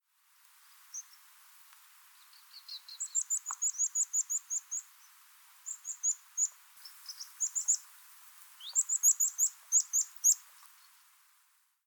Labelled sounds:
Meadow Pipit (Anthus pratensis)
- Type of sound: flight call
- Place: Ventotene, Province of Latina, Lazio, Italy
- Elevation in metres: 60
- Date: 2021-10-29 08:47